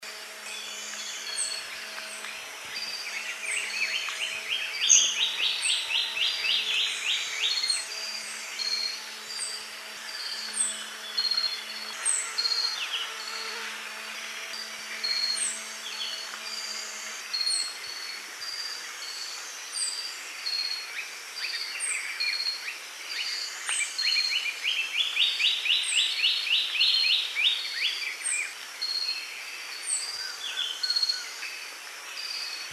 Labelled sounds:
Olivaceous Woodcreeper (Sittasomus griseicapillus)
- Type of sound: song
- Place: Usina Frei Caneca, Jaqueira, Pernambuco, Brazil
- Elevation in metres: 540
- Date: 2003-09-30 5:06
- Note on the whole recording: DCB 456-29a